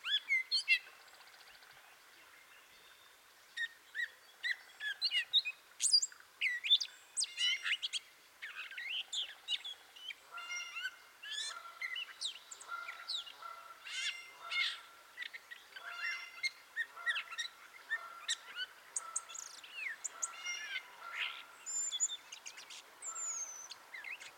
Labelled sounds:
Grey Catbird (Dumetella carolinensis)
- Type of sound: song